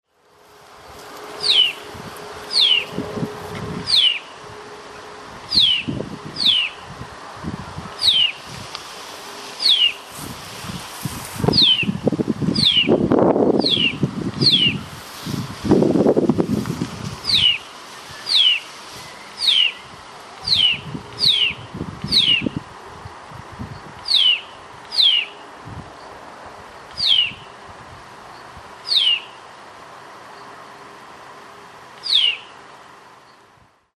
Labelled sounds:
Turquoise Jay (Cyanolyca turcosa)
- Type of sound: call
- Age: adult
- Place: Belén, Nabón, Azuay, Ecuador
- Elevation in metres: 2900
- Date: 2019-11-02 07:45